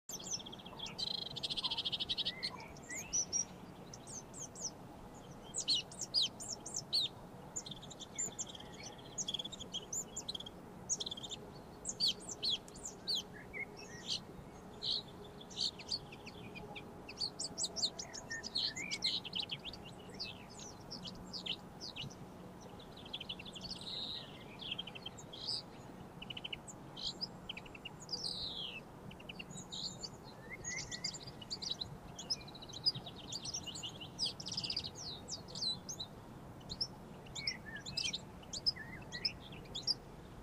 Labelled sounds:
Red-backed Shrike (Lanius collurio)
- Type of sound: song
- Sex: male
- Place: Dahme-Spreewald (near Königs Wusterhausen), Brandenburg, Germany
- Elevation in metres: 50
- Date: 2018-06-18 05:21